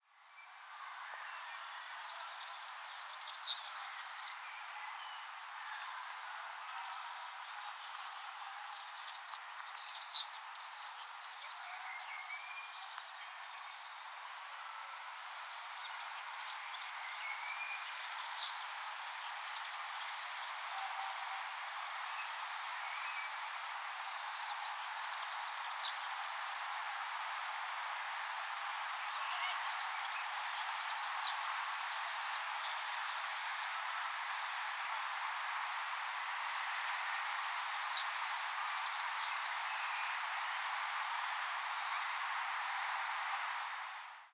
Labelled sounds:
European Serin (Serinus serinus)
- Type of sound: call, flight call, song
- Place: Genova, Città Metropolitana di Genova, Liguria, Italy
- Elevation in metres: 10
- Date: 2023-04-07 17:45